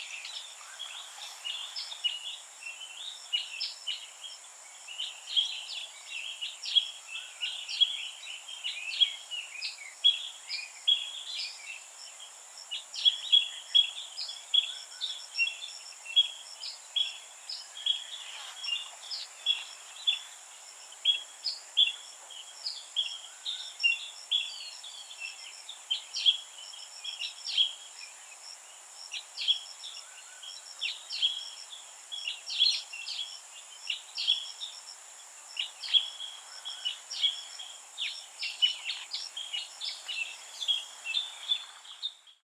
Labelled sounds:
Black Bulbul (Hypsipetes leucocephalus)